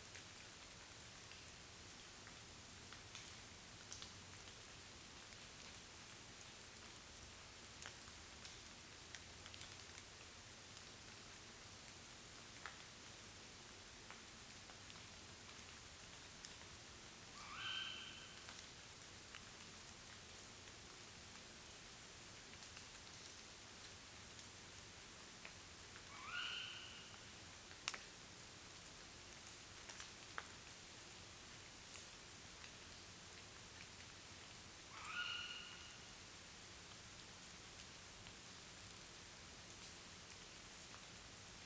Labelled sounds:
Tawny Owl (Strix aluco)